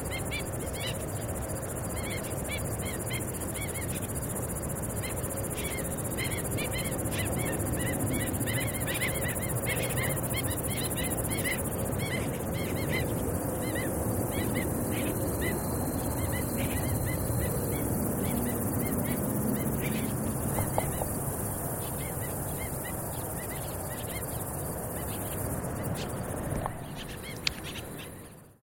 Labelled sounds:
Black-necked Stilt (Himantopus mexicanus)